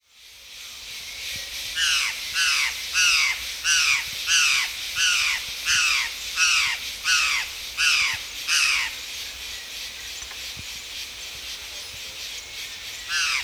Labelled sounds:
Curl-crested Jay (Cyanocorax cristatellus)
- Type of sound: call
- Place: Fazenda Bacury, Anhembi, São Paulo, Brazil
- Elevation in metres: 550
- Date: 2012-11-20 13:03
- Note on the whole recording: In the edge of a pousada garden, a mixture of forest and agricultural area